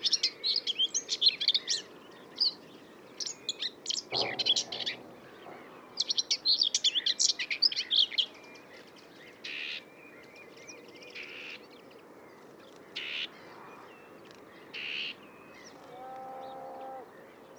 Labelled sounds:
Common Whitethroat (Curruca communis)